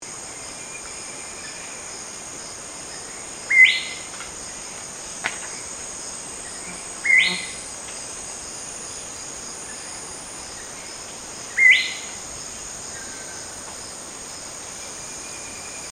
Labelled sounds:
Blue-backed Manakin (Chiroxiphia pareola)
- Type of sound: call
- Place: Cristalino Jungle Lodge, Alta Floresta, Mato Grosso, Brazil
- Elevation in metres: 260
- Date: 2018-08-11 16:30
- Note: Approx. 30ft away in terra firme